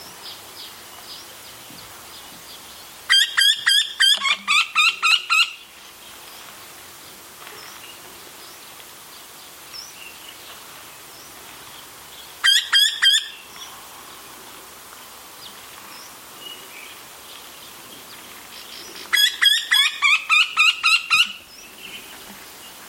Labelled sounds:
Red-throated Wryneck (Jynx ruficollis)
- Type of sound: call
- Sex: female, male
- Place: Grahamstown, Western District, Eastern Cape, South Africa
- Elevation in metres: 600
- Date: 2015-08-16 10:00
- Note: Pair of birds calling from a large tree near a quarry in early spring